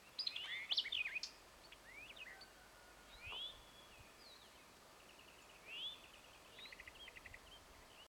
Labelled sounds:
White-eyed Vireo (Vireo griseus)
- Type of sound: song
- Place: Hephzibah, GA, United States
- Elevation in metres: 90
- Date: 2013-04-09 17:00